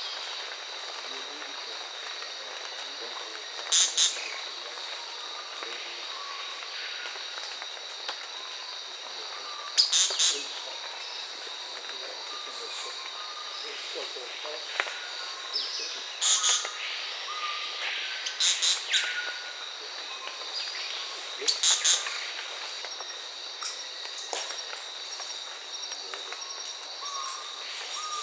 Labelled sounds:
Round-tailed Manakin (Ceratopipra chloromeros)
- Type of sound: song